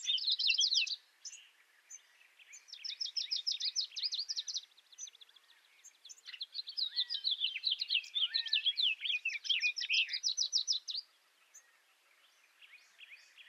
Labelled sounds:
Lucy's Warbler (Leiothlypis luciae)